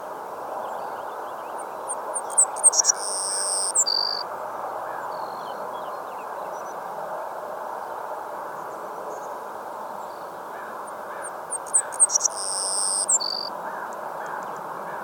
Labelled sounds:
Savannah Sparrow (Passerculus sandwichensis)
- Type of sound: song
- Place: Mima Mounds, Thurston County, Washington, United States
- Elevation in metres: 70
- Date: 2019-04-17 07:13
- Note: Prairie habitat. Perched on low bush. Normalized -3 dB